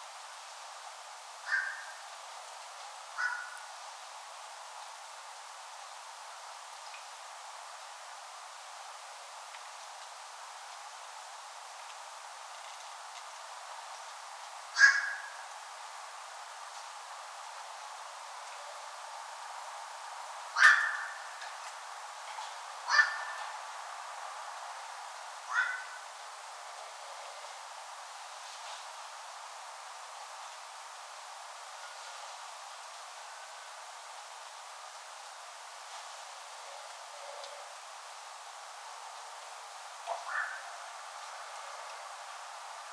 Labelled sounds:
Black-crowned Night Heron (Nycticorax nycticorax)
- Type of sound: flight call